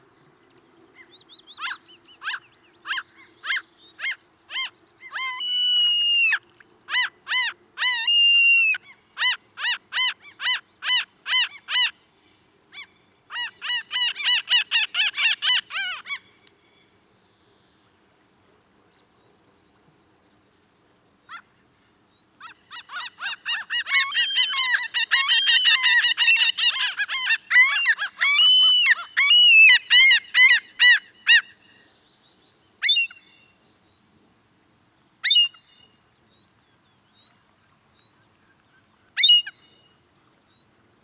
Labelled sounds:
Common Gull (Larus canus)
- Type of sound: call
- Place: Rødbyhavn, Denmark
- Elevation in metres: 0
- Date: 2009-05-02 08:55